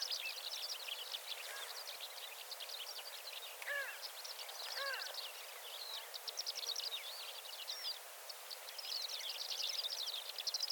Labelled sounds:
Pin-tailed Sandgrouse (Pterocles alchata)
- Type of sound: flight call